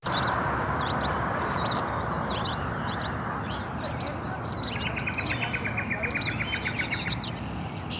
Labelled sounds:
Welcome Swallow (Hirundo neoxena)
- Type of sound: song
- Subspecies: neoxena
- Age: adult
- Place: Aspley, Brisbane City, Queensland, Australia
- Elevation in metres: 30
- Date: 2020-07-05 07:38